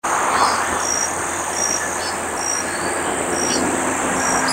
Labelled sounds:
White-browed Gnatcatcher (Polioptila bilineata)
- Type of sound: call
- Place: Parque Metropolitano, Panama City, Panama
- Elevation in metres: 20
- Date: 2009-01-16
- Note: three soft call notes